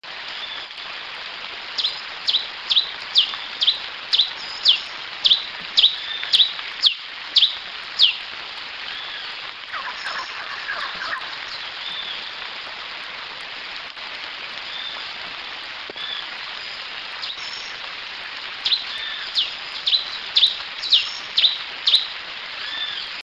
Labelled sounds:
Grey Pileated Finch (Coryphospingus pileatus)
- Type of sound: song
- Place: Reserva Natural da Vale - Linhares, Espirito Santo, Brazil
- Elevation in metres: 50
- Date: 2009-01-25 06:55